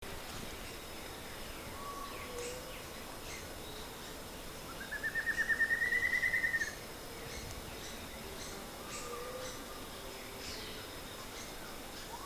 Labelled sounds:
Rusty-breasted Antpitta (Grallaricula ferrugineipectus)
- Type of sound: song
- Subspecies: rara
- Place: Laguna Tabacal, Colombia
- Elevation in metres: 1350
- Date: 2010-01-21 08:00
- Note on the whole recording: Sounds different to some of the other so-called subspecies. Altitude is approx